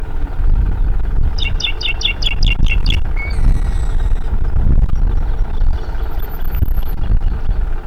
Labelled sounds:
Medium Tree Finch (Camarhynchus pauper)
- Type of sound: song
- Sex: male
- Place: Asilo de la Paz, Floreana, Galapagos, Ecuador
- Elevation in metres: 320
- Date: 2014-01-24 09:00
- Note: Natural song of color banded male of Medium Tree-finch (genetic population 2)